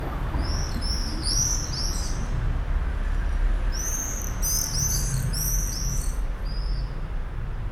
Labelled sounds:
Common Swift (Apus apus)
- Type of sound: call, flight call
- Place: Secondigliano - Monte S.Michele (near Napoli), Città Metropolitana di Napoli, Campania, Italy
- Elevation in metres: 100
- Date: 2018-06-29 07:40